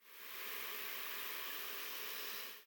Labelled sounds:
Ortolan Bunting (Emberiza hortulana)
- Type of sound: call, nocturnal flight call, "plik" call
- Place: Bardanac (near Pessac), Gironde, Nouvelle-Aquitaine, France
- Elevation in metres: 30
- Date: 2021-08-23 02:44